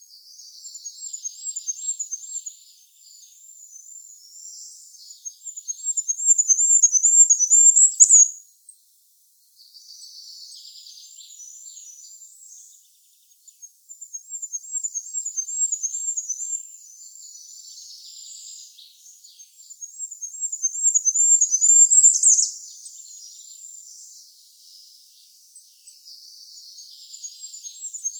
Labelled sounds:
Goldcrest (Regulus regulus)
- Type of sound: song